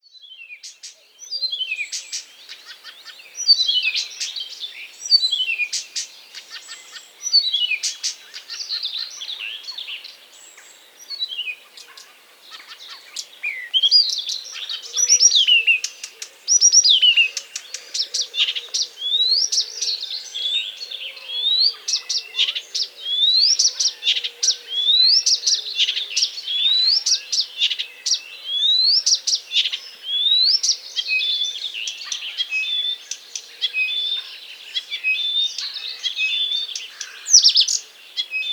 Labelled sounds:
Blyth's Reed Warbler (Acrocephalus dumetorum)
- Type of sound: song
- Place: Hindsby, Sipoo, Uusimaa, Finland
- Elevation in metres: 20
- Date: 2020-06-01 05:00